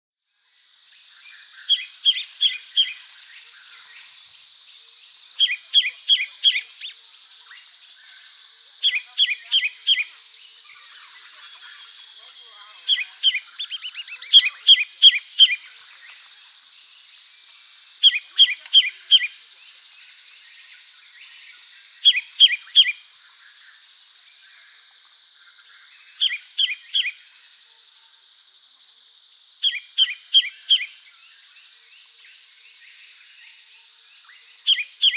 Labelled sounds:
Long-billed Forest Warbler (Artisornis moreaui)
- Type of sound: song
- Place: East Usambara forest and tea plantation area, Tanga, Tanzania
- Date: 2019-11-04 06:30